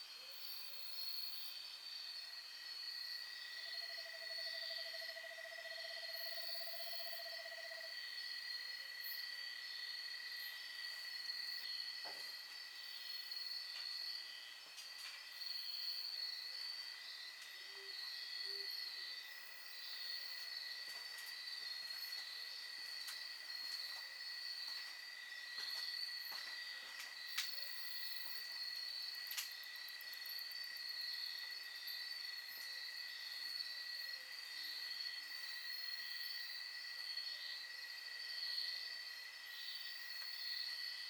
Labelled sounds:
Middle American Screech Owl (Megascops guatemalae)
- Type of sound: song